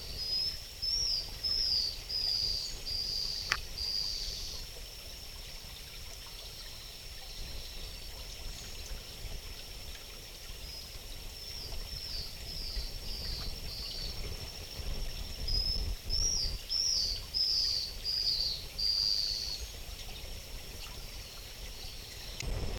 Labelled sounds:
Scaled Antbird (Drymophila squamata)
- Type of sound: Song